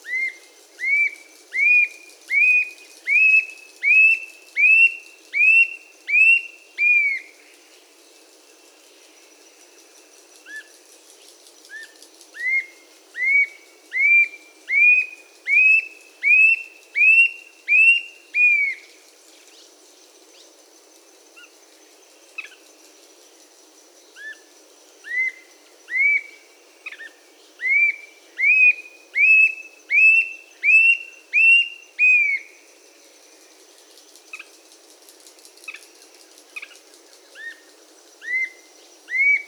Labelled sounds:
Grey-hooded Attila (Attila rufus)
- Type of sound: song